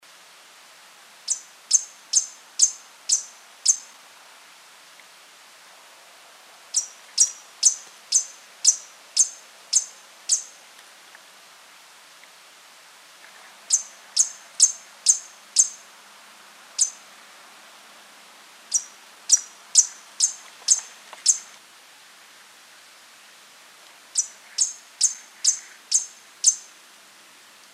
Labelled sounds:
Sparkling Violetear (Colibri coruscans)
- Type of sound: song
- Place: Bombeo, Cochabamba, Bolivia
- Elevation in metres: 3800
- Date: 2021-02-24 16:30
- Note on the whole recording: DCB 829-17